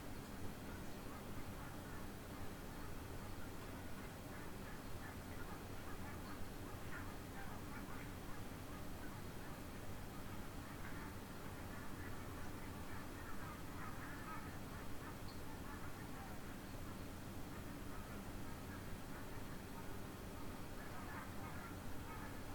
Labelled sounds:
Barnacle Goose (Branta leucopsis)
- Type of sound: nocturnal flight call
- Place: Sletten, Bergen, Vestland, Norway
- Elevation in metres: 60
- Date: 2021-05-03 01:24